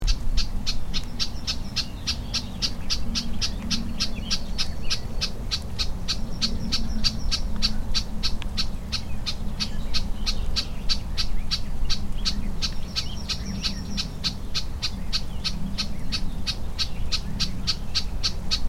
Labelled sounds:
Garden Warbler (Sylvia borin)
- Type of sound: alarm call
- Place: Kieselbronn, Baden-Württemberg, Germany
- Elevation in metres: 330
- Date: 2011-06-13 9:00